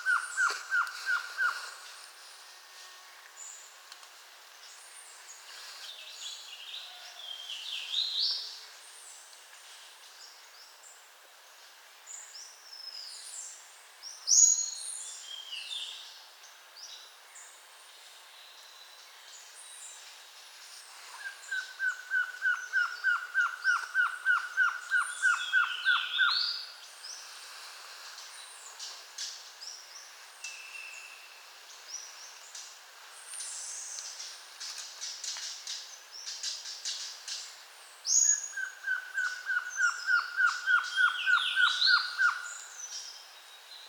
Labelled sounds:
Gartered Trogon (Trogon caligatus)
- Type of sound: song